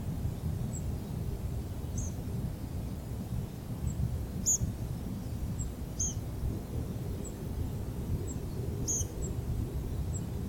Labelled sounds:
Tree Pipit (Anthus trivialis)
- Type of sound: flight call
- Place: Tessenderlo, Limburg, Vlaanderen, Belgium
- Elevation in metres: 30
- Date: 2017-08-16 08:10
- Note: During migration count, 2 Birds leaving the area